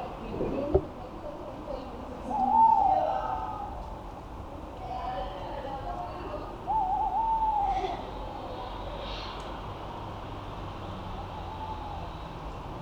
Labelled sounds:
Tawny Owl (Strix aluco)
- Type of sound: song